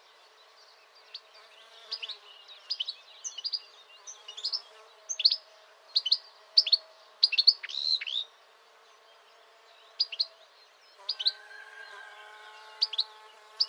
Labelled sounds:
Marsh Warbler (Acrocephalus palustris)
- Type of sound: song